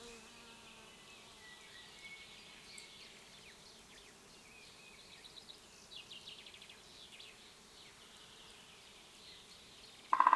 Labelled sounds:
Great Spotted Woodpecker (Dendrocopos major)
- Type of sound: drumming